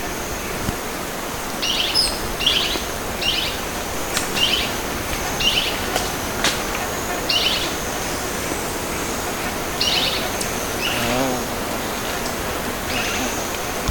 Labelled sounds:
Yellow-throated Flycatcher (Conopias parvus)
- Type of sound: call, song
- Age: adult
- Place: Sabanitas, Inirida, Guainia, Colombia
- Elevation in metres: 90
- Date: 2018-12-27 11:00